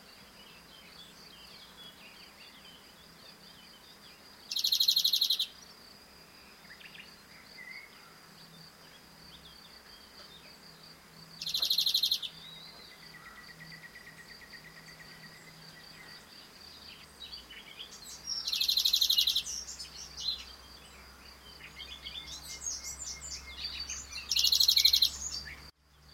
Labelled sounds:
Cirl Bunting (Emberiza cirlus)
- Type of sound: song